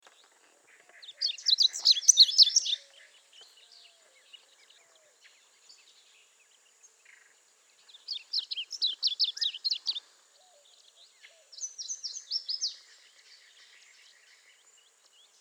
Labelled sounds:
Varied Bunting (Passerina versicolor)
- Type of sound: song
- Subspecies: dickeyae
- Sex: male
- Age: juvenile
- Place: Leslie Canyon National Wildlife Refuge, Cochise County, Arizona, United States
- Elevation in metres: 1400
- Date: 2022-07-29 08:24
- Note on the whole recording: brown bird, assumed to be a one-year-old male, singing from interior perches 1-2 m up in Whitethorn Acacias, changing perches several times; interval shortened at 0:43, the bird continuing to move periodically, including to an exposed perch on a short, leafless tree; I used "juvenile" in the box because "immature" or "subadult" not an option; sex could be "uncertain", I suppose